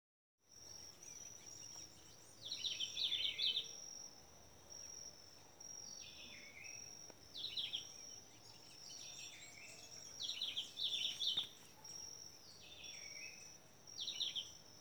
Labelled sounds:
Rufous-naped Greenlet (Pachysylvia semibrunnea)
- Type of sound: call, song
- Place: Restrepo, Valle del Cauca, Colombia
- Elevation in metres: 1400
- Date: 2018-08-03 07:30